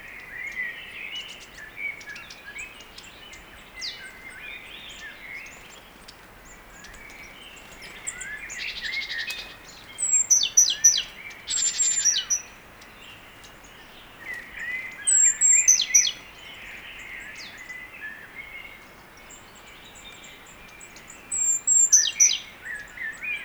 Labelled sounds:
Great Tit (Parus major)
- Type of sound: call